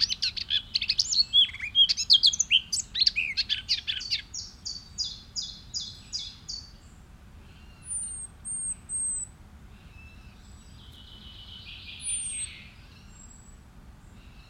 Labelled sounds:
Eurasian Blackcap (Sylvia atricapilla)
- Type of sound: song